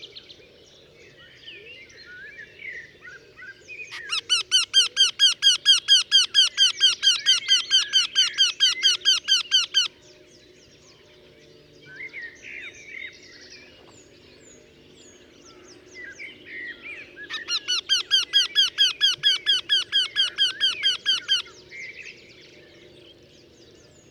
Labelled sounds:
Eurasian Wryneck (Jynx torquilla)
- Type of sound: song